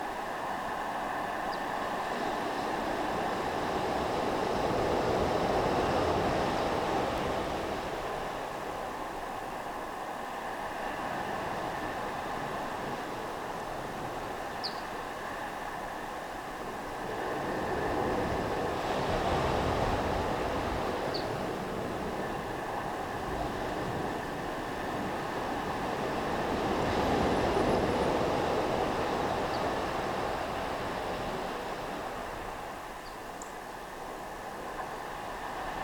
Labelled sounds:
Ortolan Bunting (Emberiza hortulana)
- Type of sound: call, nocturnal flight call
- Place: Ambleteuse, Pas-de-Calais, Hauts-de-France, France
- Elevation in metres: 20
- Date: 2019-09-14 02:30
- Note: enregistrement réalisé en bordure du village, juste après le cordon dunaire